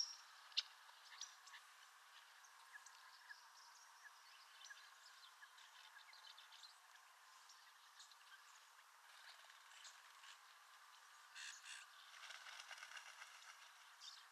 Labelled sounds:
Dickcissel (Spiza americana)
- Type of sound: call
- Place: Rodeo, Hidalgo County, New Mexico, United States
- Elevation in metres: 1200
- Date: 2019-09-15 08:08
- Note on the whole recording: interval shortened at 1:00, with at least four birds present; rare migrant normally, this year a major flight